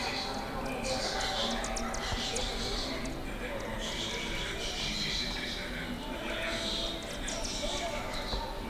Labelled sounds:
Sao Tome Spinetail (Zoonavena thomensis)
- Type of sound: flight call
- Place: Mé-Zóchi, São Tomé, Sao Tome
- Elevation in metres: 650
- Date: 2016-08-16 16:00
- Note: In Monte Café village. (Indicated location is approximate)